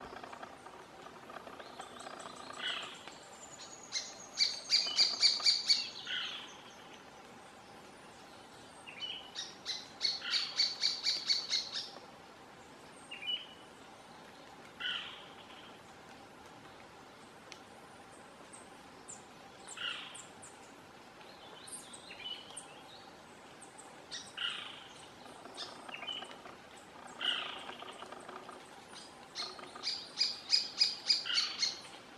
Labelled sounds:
Uniform Treehunter (Thripadectes ignobilis)
- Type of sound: song
- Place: Reserva Natural la Planada, Resguardo Indígena Pialapi Pueblo viejo, Ricaurte, Nariño., Colombia
- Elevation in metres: 1400
- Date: 2018-06-01 07:39
- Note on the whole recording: Response to play back